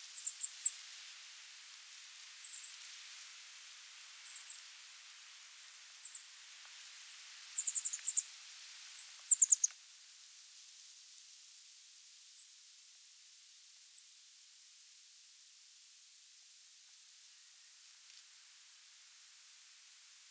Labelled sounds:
Rock Bunting (Emberiza cia)